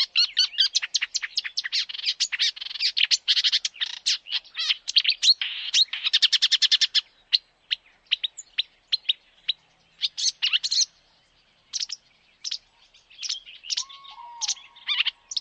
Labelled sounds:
Marsh Warbler (Acrocephalus palustris)